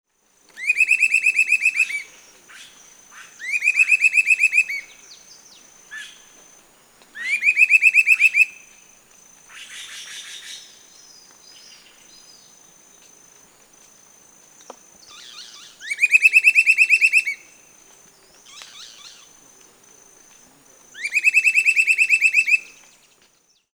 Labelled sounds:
Grey-hooded Attila (Attila rufus)
- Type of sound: canto
- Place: RPPN Estação Veracel, Porto Seguro-BA, Bahia, Brazil
- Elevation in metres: 80
- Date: 2017-12-08 06:35
- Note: habitat:Mata Atlântica; recorder:Sony PCM-M10; microphone:Sennheiser ME-066; volume setting:5.; weather:Nublado